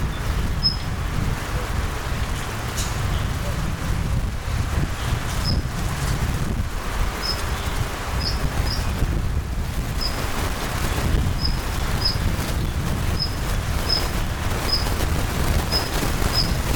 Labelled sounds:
Daurian Redstart (Phoenicurus auroreus)
- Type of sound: call
- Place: National Taiwan University (near Daan District), Taipei City, Taiwan
- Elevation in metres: 20
- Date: 2013-11-14 12:53